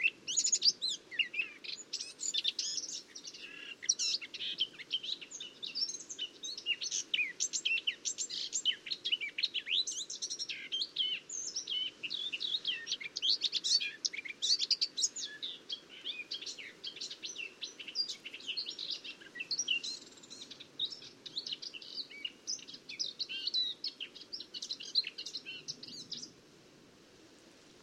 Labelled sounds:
Eurasian Blackcap (Sylvia atricapilla)
- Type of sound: song